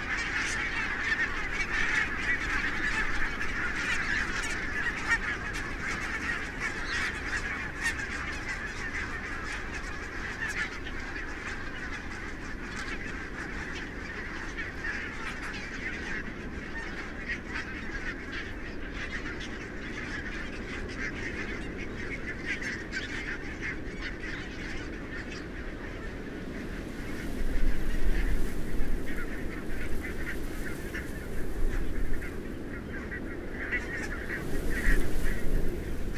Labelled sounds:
Barnacle Goose (Branta leucopsis)